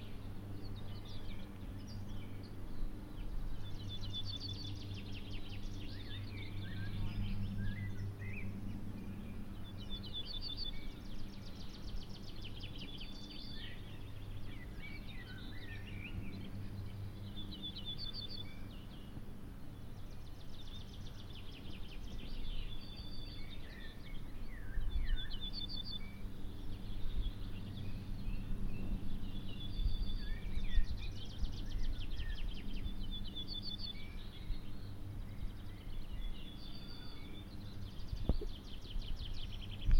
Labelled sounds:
Ortolan Bunting (Emberiza hortulana)
- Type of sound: song